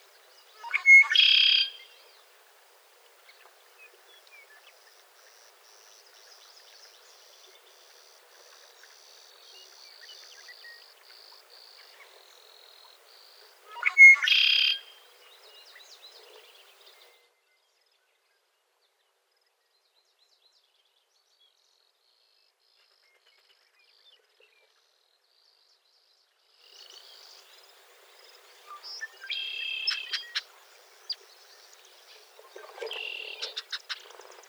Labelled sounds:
Red-winged Blackbird (Agelaius phoeniceus)